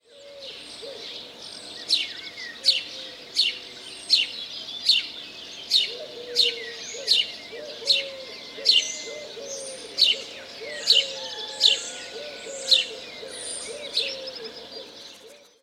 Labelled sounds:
House Sparrow (Passer domesticus)
- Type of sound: call
- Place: Barjac, Gard, Occitanie, France
- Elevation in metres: 170
- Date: 2020-05-23 07:30